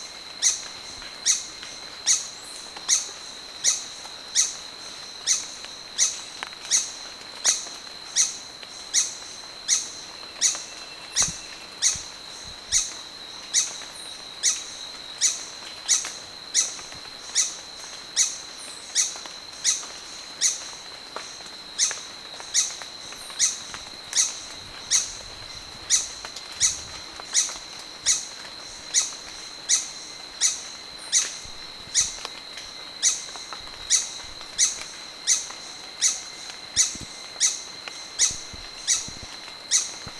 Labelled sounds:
Green Hermit (Phaethornis guy)
- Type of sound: song